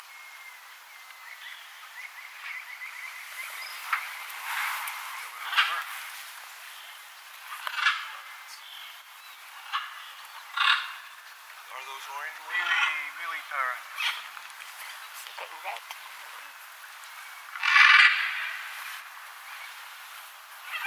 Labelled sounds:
Blue-and-yellow Macaw (Ara ararauna)
- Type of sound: call
- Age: adult
- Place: Potaro-Siparuni, Guyana
- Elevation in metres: 60
- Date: 2020-01-22 07:00
- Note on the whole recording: Natural calls from a pair of individuals perched in high trees along the Essequibo River